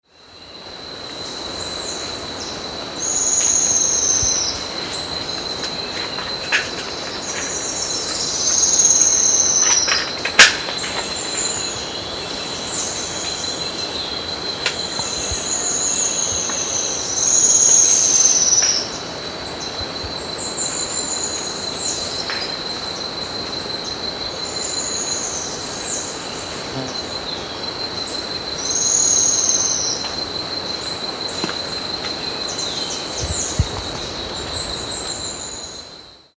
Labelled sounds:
Foothill Stipplethroat (Epinecrophylla spodionota)
- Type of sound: song
- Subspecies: spodionota
- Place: Napo: 3 km NW Guagua Sumaco, Ecuador
- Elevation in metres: 1260
- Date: 2002-02-18 07:12